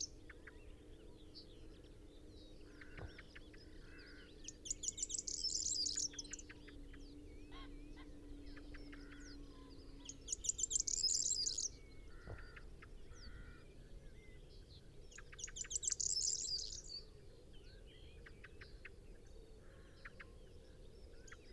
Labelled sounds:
Corn Bunting (Emberiza calandra)
- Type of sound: song